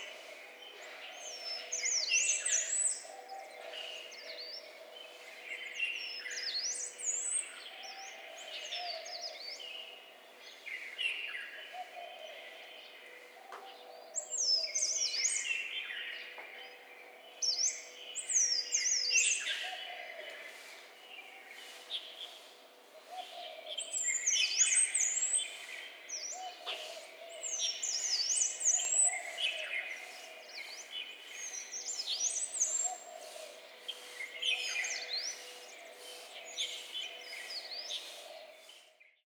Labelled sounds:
Yellow-browed Warbler (Phylloscopus inornatus)